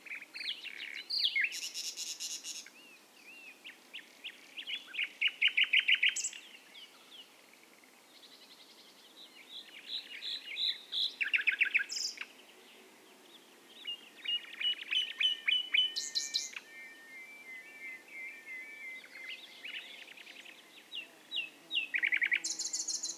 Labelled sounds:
Common Nightingale (Luscinia megarhynchos)
- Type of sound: song